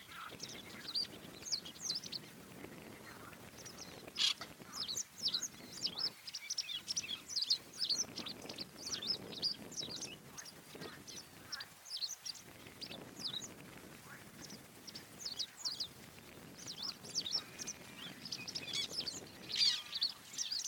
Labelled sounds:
White Wagtail (Motacilla alba)